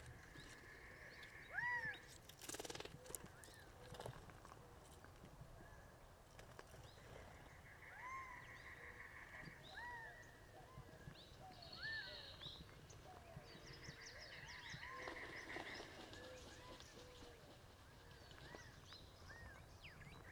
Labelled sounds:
Curve-billed Thrasher (Toxostoma curvirostre)